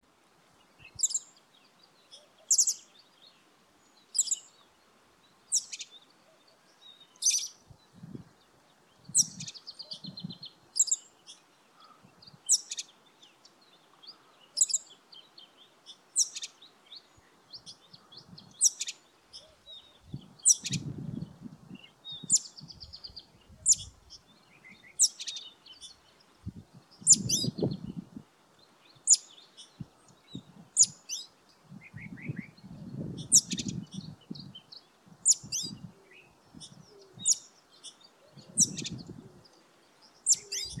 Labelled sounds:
Yemen Thrush (Turdus menachensis)
- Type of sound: song
- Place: Abha, Aseer Province, Saudi Arabia
- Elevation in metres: 2500
- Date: 2019-04-13 13:00
- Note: Bird perched openly near the top of a juniper tree